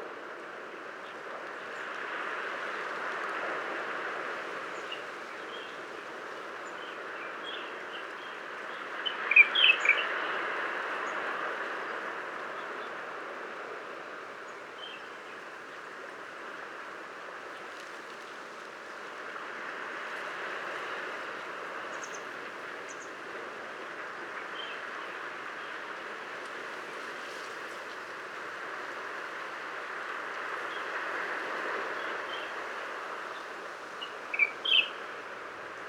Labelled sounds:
Light-vented Bulbul (Pycnonotus sinensis)